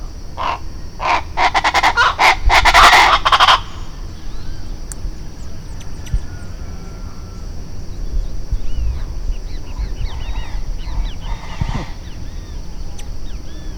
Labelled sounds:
Colombian Chachalaca (Ortalis columbiana)
- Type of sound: song